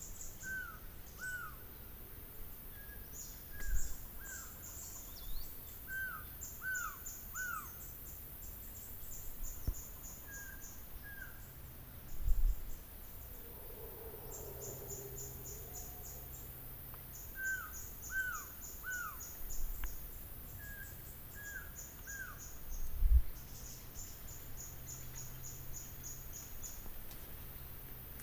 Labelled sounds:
Black-throated Trogon (Trogon rufus)
- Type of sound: song
- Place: Pipeline Road, Soberania National Park, Panama
- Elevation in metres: 70
- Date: 2017-03-23 09:53
- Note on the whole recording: 20 pairs of calls between two Black-throated Trogons. I watched the closer one throughout this episode, and it was a male, but I am not sure about the farther one. I did find a male about 2 minutes later where the farther one was singing, so it could have been a male, but its voice was higher than the first so I'm reluctant to say it was. I saw two males within about 4 m from one another in the same area only about 30 minutes before